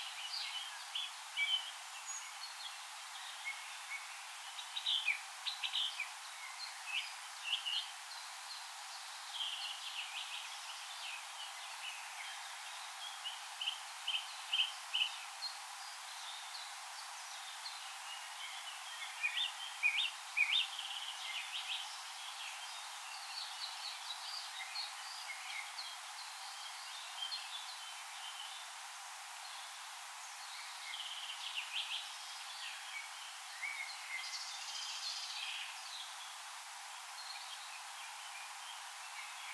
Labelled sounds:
Eurasian Blackcap (Sylvia atricapilla)
- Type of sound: song